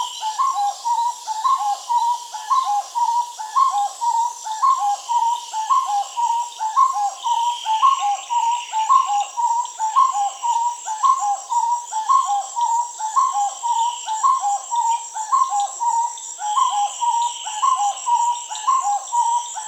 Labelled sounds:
Starred Wood Quail (Odontophorus stellatus)
- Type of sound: song
- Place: Serranía Sadiri, Madidi NP, La Paz, Bolivia
- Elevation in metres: 900
- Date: 2017-11-08 18:30
- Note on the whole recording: Woodquail sp. Would it be Marbled/Starred because of rather low tone? Slightly high though. High pass 350 Hz. Missed first secs. ID Dan Lane, 95% certain